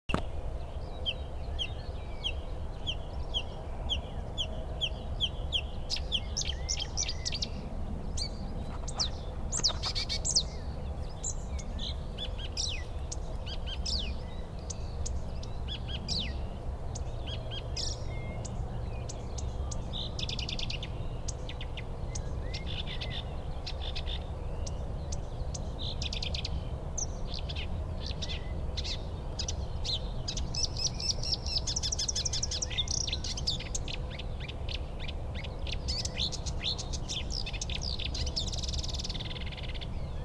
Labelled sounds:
Marsh Warbler (Acrocephalus palustris)
- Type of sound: song
- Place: Dahme-Spreewald (near Heidesee), Brandenburg, Germany
- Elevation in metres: 30
- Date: 2013-06-22 05:00